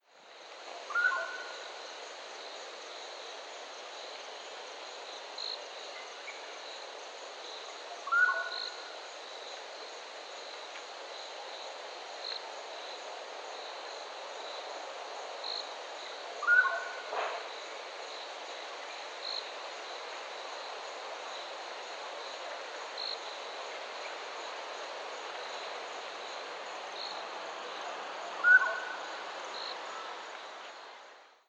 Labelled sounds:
Green-headed Oriole (Oriolus chlorocephalus)
- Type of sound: song
- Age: adult
- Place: Main Gate, Shimba Hills NR, Kwale County, Kenya
- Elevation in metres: 400
- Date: 2019-12-10 07:39
- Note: Recorded on iPhone 5s; amplified, high and low-pass filters applied to reduce traffic and background insect noise